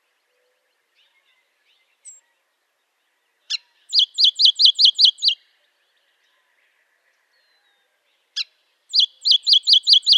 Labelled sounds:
Canyon Towhee (Melozone fusca)